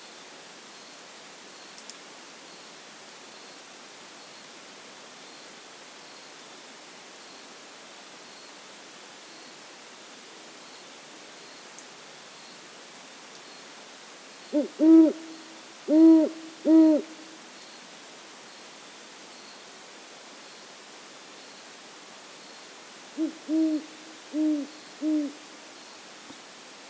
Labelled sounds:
Great Horned Owl (Bubo virginianus)
- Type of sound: song